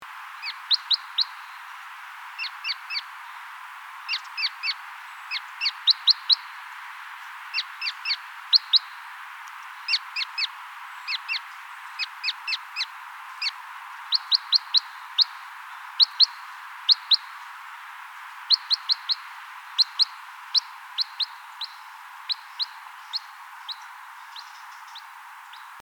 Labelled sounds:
Red Crossbill (Loxia curvirostra)
- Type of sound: call
- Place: Patrick's Point State Park, Humboldt Co., California, United States
- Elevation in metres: 10
- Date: 2009-01-16 10:00
- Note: Both 'toop' and flight calls in this cut. From a lone female bird on top of a Sitka Spruce